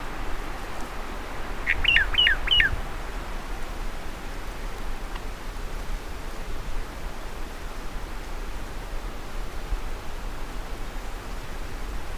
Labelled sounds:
Madagascar Swamp Warbler (Acrocephalus newtoni)
- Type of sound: song
- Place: Eulophiella, Madagascar
- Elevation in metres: 950
- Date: 2022-09-16 12:59